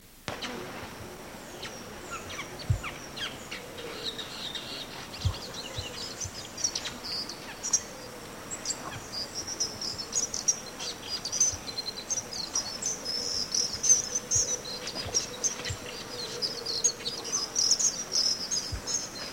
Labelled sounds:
Metallic Starling (Aplonis metallica)
- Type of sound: song
- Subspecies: metallica
- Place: Kai Besar, Indonesia
- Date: 1998-03-24
- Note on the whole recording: Previously published on AVoCet as AV4828. Certainty: slightly less than 100%. ID determined by: not specifically indicated; recordist normally sees birds recorded and indicates if any question. GPS: Estimate from Google Earth